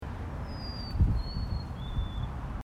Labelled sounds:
Golden-crowned Sparrow (Zonotrichia atricapilla)
- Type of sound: song
- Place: South San Francisco, San Mateo County, California, United States
- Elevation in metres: 0
- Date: 2019-04-03 18:00
- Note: Song file trimmed, otherwise unmodified. Bird either in coastal oak or bushes